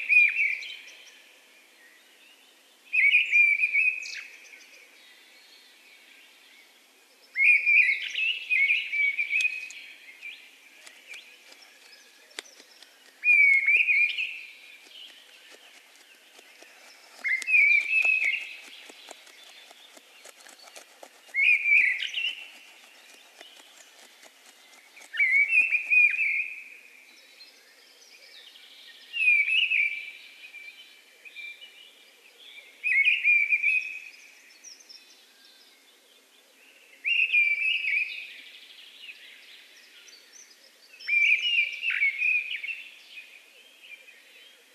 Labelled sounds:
Mistle Thrush (Turdus viscivorus)
- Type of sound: song